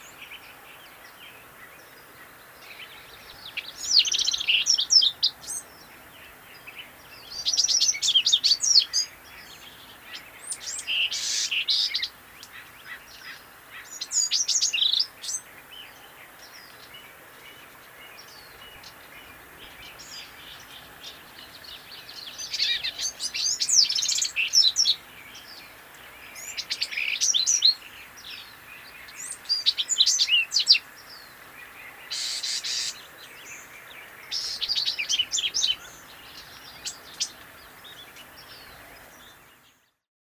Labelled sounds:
Bewick's Wren (Thryomanes bewickii)
- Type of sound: plastic song